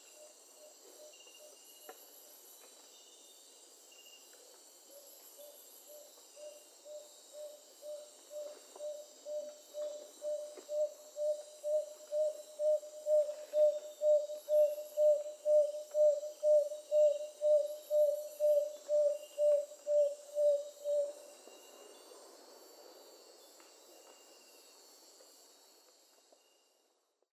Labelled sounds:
Tawny-bellied Screech Owl (Megascops watsonii)
- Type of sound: song